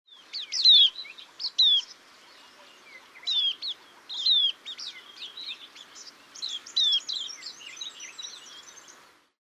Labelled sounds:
Cape White-eye (Zosterops virens)
- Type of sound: call
- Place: Kirstenbosch Botanical Garden, Cape Town, Western Cape, South Africa
- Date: 2017-10-02 09:30